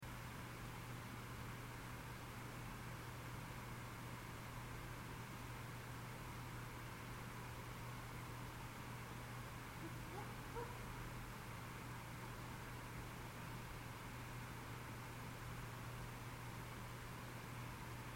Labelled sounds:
Great Horned Owl (Bubo virginianus)
- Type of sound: call
- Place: United States Caroline New York Nocturnal Flight Call Recording Station, United States
- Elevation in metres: 420
- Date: 2013-04-21 00:00
- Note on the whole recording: Nocturnal flight call recording station. Recording started at midnight and ended at 5 AM. The Great Horned Owl gave the double call for almost 5 minutes prior to switching to the regular hoot